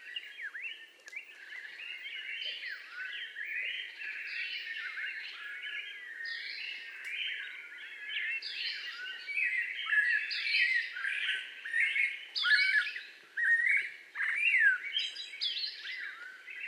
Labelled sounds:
Rufous-backed Thrush (Turdus rufopalliatus)